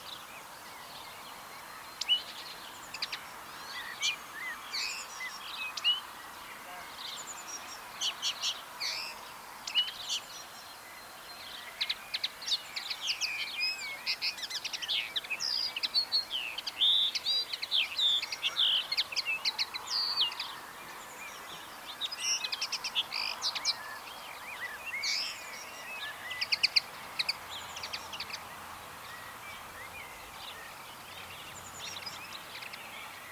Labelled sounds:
Common Linnet (Linaria cannabina)